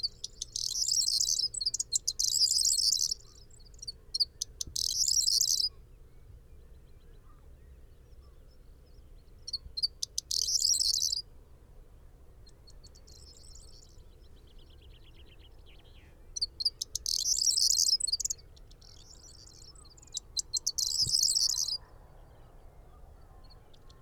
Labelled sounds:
Corn Bunting (Emberiza calandra)
- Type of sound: song